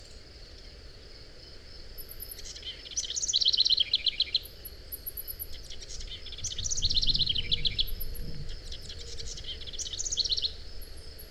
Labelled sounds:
House Wren (Troglodytes aedon)
- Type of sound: call, song
- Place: Smoky Valley Ranch, south of Oakley, Logan County, Kansas, United States
- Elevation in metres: 840
- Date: 2018-06-20 08:10
- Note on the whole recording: One energetic House Wren vocalizing frequently while pursing another House Wren, perched, and moving in the low branches of cottonwoods. Habitat is dry riverbed, grassy-sand understory. Warm, breezy morning